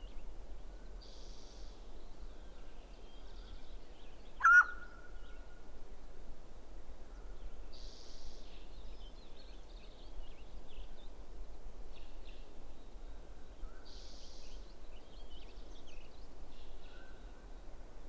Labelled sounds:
Mountain Quail (Oreortyx pictus)
- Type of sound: call